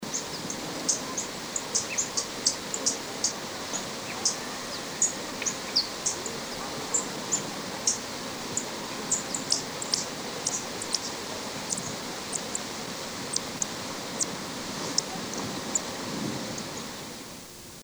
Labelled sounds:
Peruvian Sierra Finch (Phrygilus punensis)
- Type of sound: call
- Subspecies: chloronotus
- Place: Cusco: above Cusco town, Peru
- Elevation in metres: 3650
- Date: 1983-07-03